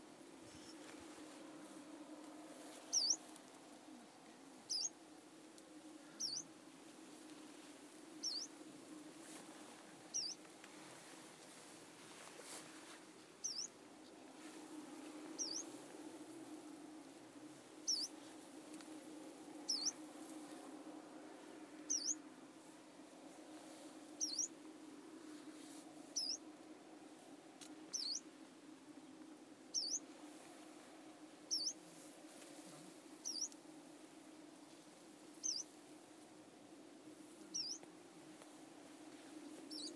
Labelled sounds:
Yellow-browed Warbler (Phylloscopus inornatus)
- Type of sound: call
- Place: East Riding of Yorkshire, England, United Kingdom
- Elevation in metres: 40
- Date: 2016-09-22 11:30